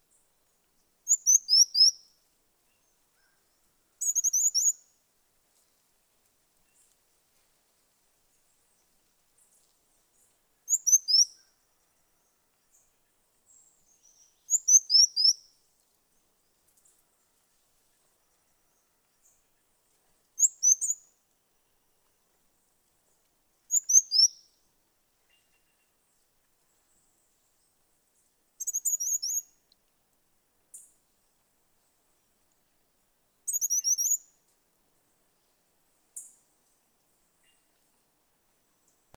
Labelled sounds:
White-winged Tanager (Piranga leucoptera)
- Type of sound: call